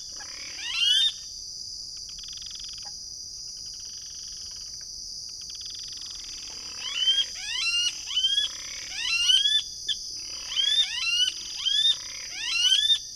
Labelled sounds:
Blackish Rail (Pardirallus nigricans)
- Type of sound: song